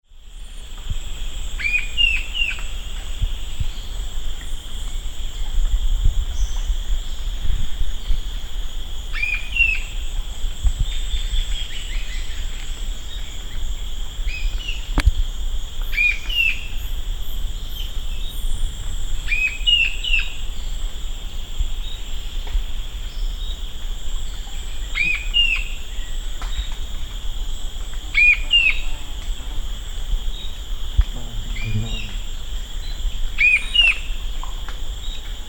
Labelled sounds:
Peruvian Warbling Antbird (Hypocnemis peruviana)
- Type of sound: call
- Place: Sabalillo, Loreto, Peru
- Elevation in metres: 100
- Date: 2009-04-29 9:40